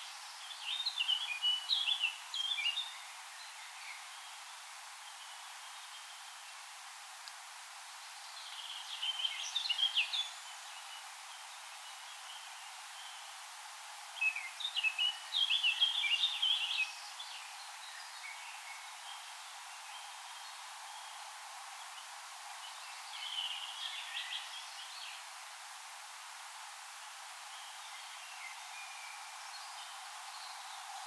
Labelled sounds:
Eurasian Blackcap (Sylvia atricapilla)
- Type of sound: song